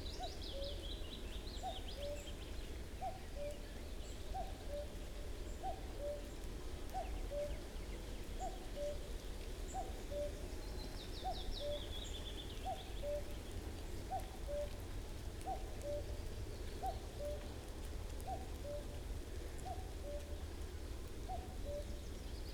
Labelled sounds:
Common Cuckoo (Cuculus canorus)
- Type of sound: song